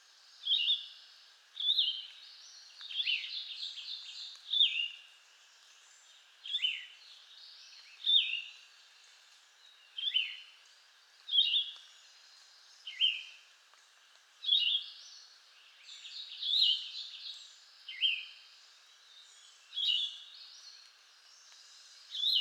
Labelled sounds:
Yellow-throated Vireo (Vireo flavifrons)
- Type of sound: song